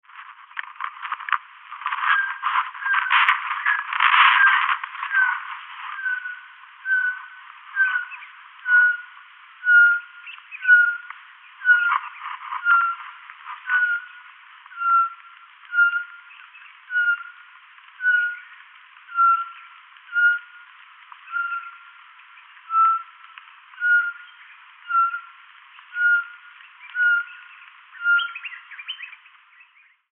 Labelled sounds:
Tropical Boubou (Laniarius major)
- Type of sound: song
- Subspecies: major
- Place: Gwassi Hills, Kenya
- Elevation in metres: 2000
- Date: 2015-10-29 08:00